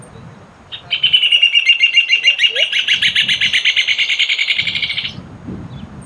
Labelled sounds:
Rufous Hornero (Furnarius rufus)
- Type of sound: song
- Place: Rio Grande, Rio Grande do Sul, Brazil
- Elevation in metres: 10
- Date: 2021-11-11 13:08